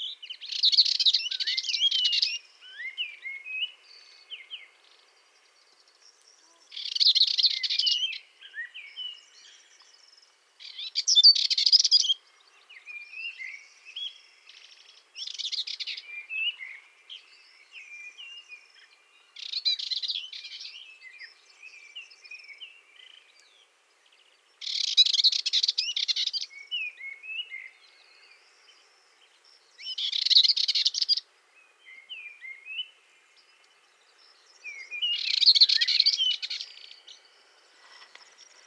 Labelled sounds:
Dartford Warbler (Curruca undata)
- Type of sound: song